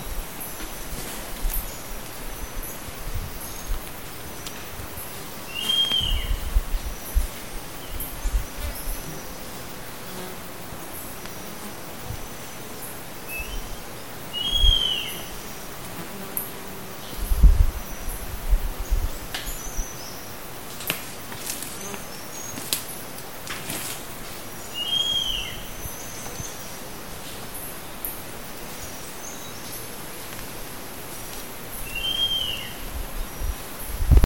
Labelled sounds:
Scaled Fruiteater (Ampelioides tschudii)
- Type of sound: call